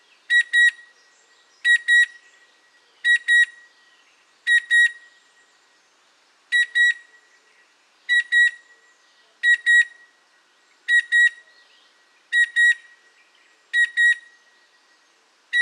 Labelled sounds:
Chestnut-winged Cuckoo (Clamator coromandus)